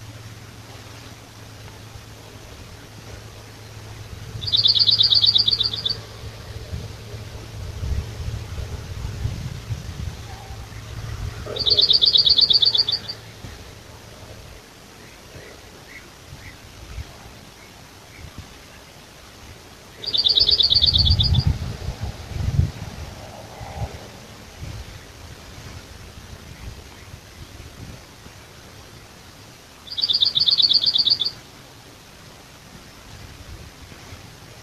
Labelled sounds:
Cirl Bunting (Emberiza cirlus)